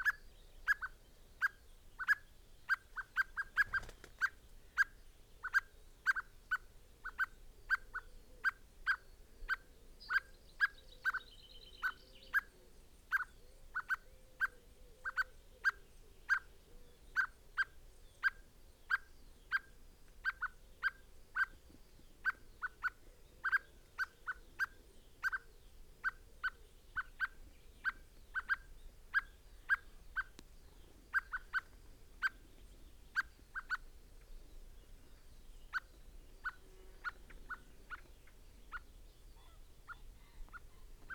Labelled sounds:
Common Blackbird (Turdus merula)